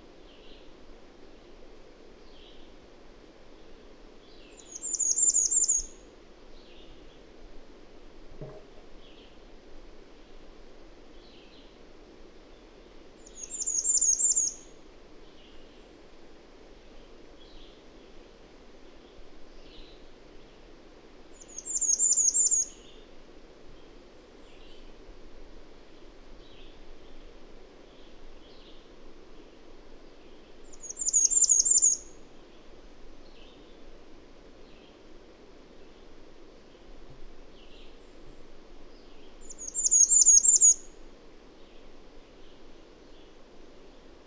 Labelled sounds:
Bay-breasted Warbler (Setophaga castanea)
- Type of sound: song